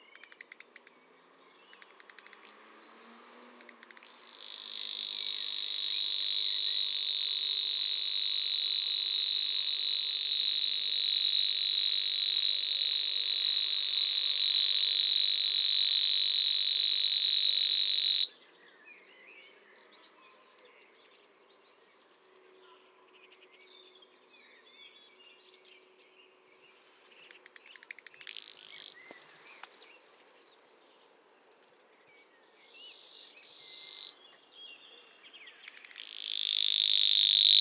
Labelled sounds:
Savi's Warbler (Locustella luscinioides)
- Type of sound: call, song
- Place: Gif-sur-Yvette, Essonne, Île-de-France, France
- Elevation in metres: 70
- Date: 2020-06-23 21:00